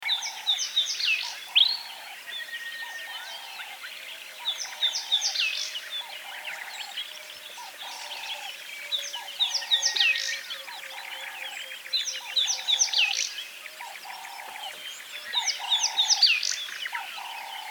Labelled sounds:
Rattling Cisticola (Cisticola chiniana)
- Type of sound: song
- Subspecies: campestris
- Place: Mkhuze Game Reserve, Kwazulu-Natal, South Africa
- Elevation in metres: 120
- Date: 2019-11-06 08:47